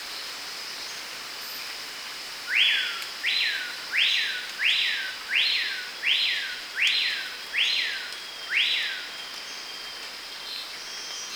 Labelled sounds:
Screaming Piha (Lipaugus vociferans)
- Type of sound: call
- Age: adult
- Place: Puerto Rico, Manuripi, Pando Department, Bolivia
- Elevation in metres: 170
- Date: 2022-09-19 12:32